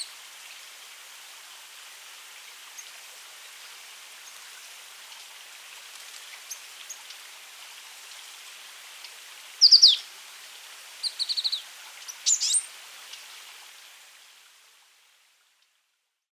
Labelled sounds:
Azure Tit (Cyanistes cyanus)
- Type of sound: call